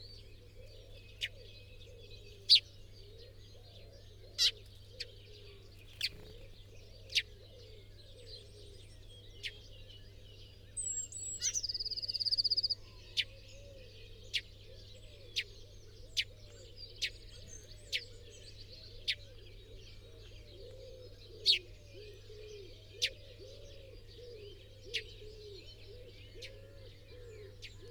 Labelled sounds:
Eurasian Blue Tit (Cyanistes caeruleus)
- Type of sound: call